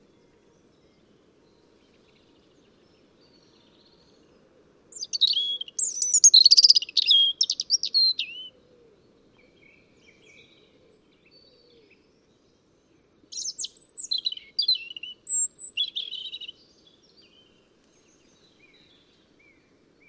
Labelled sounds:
European Robin (Erithacus rubecula)
- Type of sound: song